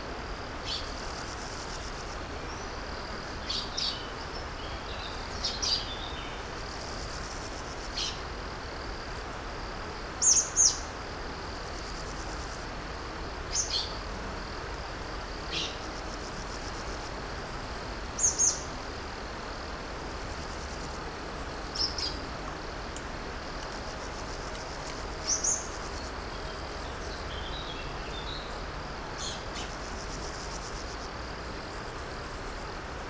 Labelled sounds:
Common Blackbird (Turdus merula)